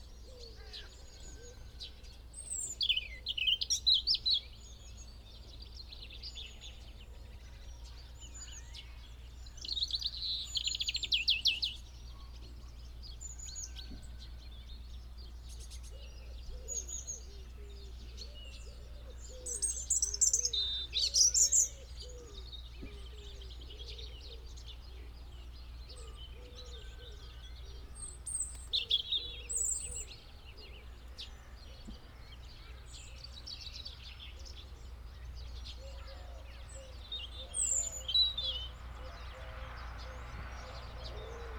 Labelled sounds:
European Robin (Erithacus rubecula)
- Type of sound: song
- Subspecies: melophilus
- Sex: male
- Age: adult
- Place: Ryedale District, (near Helperthorpe), North Yorkshire, England, United Kingdom
- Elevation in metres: 80
- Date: 2010-02-23 08:10
- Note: Robin song ... DPA 4060s to Zoom H5 ... not filtered ... background noise ... lav mics clipped to twigs ... taken from extended recording